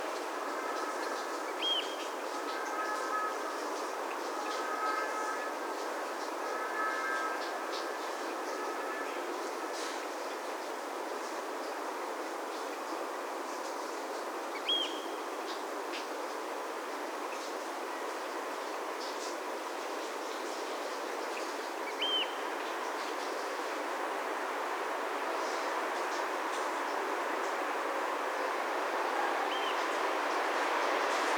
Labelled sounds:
Eurasian Oystercatcher (Haematopus ostralegus)
- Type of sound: nocturnal flight call
- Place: Avignon, Vaucluse, Provence-Alpes-Côte d'Azur, France
- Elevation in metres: 20
- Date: 2020-11-11 21:55